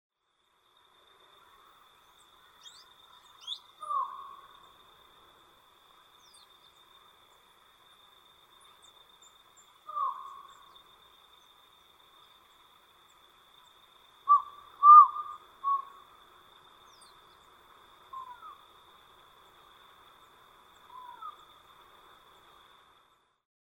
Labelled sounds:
Collared Forest Falcon (Micrastur semitorquatus)
- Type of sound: call, song
- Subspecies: semitorquatus
- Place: Serrania de Acambuco, Tartagal, Salta, Argentina
- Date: 2005-03-23